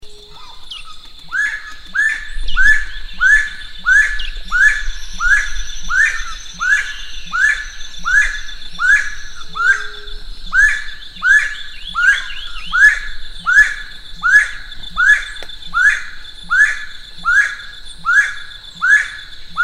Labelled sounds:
Slaty-breasted Wood Rail (Aramides saracura)
- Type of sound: call
- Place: Reserva Ecológica de Guapi Açu (REGUA), RJ, Brazil
- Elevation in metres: 30
- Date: 2014-08-15 07:08
- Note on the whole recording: Repetitive resonant long call from bird in thick reedy and shrubby vegetation in wetland off Yellow Trail near meter marker 700